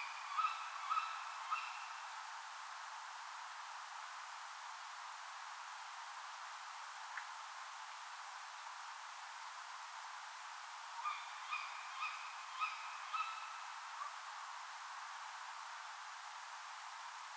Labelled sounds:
Tawny Owl (Strix aluco)
- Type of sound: call